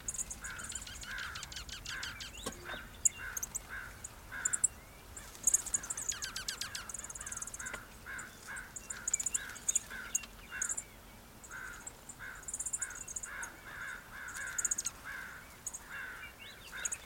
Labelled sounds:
Dark-eyed Junco (Junco hyemalis)
- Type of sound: call
- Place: Partrick, Napa County, California, United States
- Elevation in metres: 200
- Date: 2017-02-25 07:30